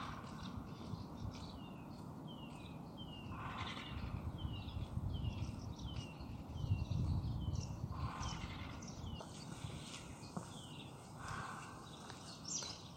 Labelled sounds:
Great Spotted Woodpecker (Dendrocopos major)
- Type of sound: drumming